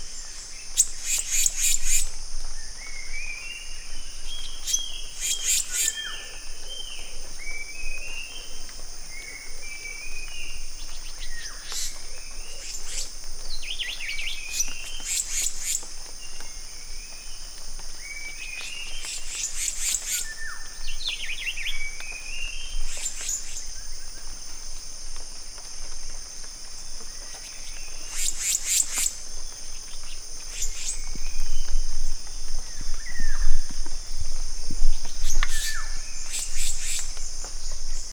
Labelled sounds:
Pale-blue Monarch (Hypothymis puella)